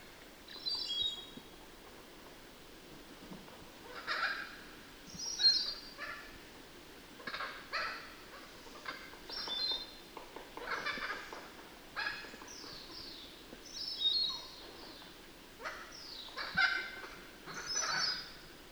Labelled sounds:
Russet Nightingale-Thrush (Catharus occidentalis)
- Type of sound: song